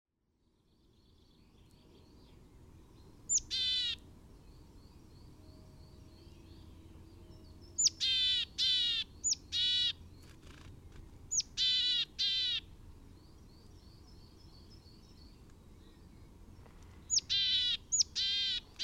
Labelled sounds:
Willow Tit (Poecile montanus)
- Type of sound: call
- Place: Castelveccana, Provincia di Varese, Lombardia, Italy
- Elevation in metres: 1200
- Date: 2017-04-12 10:30
- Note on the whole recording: calls in response to pishing